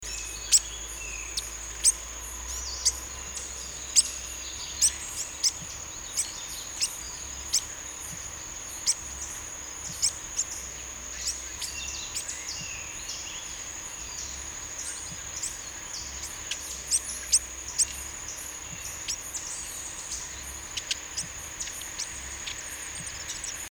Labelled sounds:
Grey-and-gold Tanager (Poecilostreptus palmeri)
- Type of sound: call
- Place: Rio Silanche, Pedro Vicente Maldonado, Pichincha, Ecuador
- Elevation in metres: 450
- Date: 2010-07-09 06:30